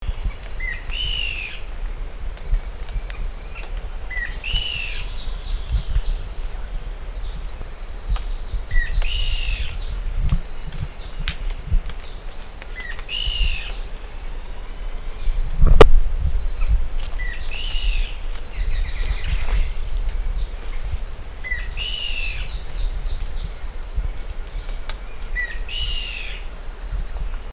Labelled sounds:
Riparian Antbird (Cercomacroides fuscicauda)
- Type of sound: song
- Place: Ramal Seringal Cachoeira, Xapuri, Acre, Brazil
- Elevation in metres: 260
- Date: 2013-06-23 06:30